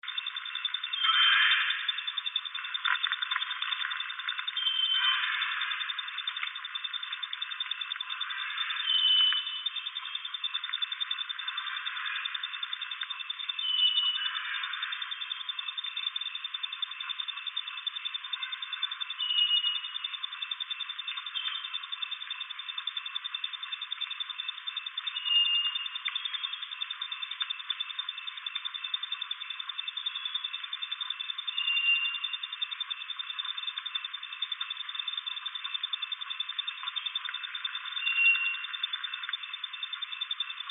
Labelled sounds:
Southern Nightingale-Wren (Microcerculus marginatus)
- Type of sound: song
- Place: Ome Ecological Station, Purite River, Amazonas dep. 70 Km N of Leticia, Colombia
- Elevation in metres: 110
- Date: 2009-07-01
- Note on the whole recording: First notes not recorded, but similar to XC22901